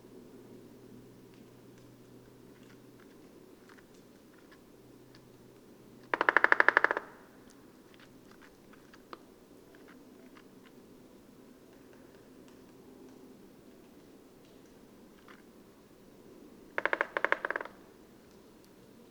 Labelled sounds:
Eurasian Three-toed Woodpecker (Picoides tridactylus)
- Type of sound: drumming